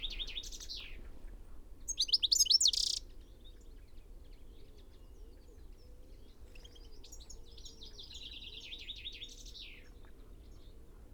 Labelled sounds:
European Goldfinch (Carduelis carduelis)
- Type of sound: call, flight call, song
- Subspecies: carduelis
- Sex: male
- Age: adult
- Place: Ryedale District, (near West Lutton), North Yorkshire, England, United Kingdom
- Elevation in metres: 100
- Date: 2021-04-12 06:51
- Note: Goldfinch song ... dpa 4060s in parabolic to Mixpre3 ... not edited ... background noise